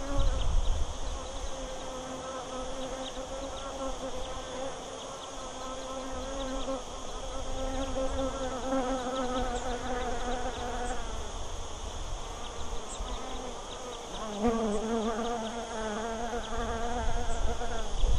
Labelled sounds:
Red Crossbill (Loxia curvirostra)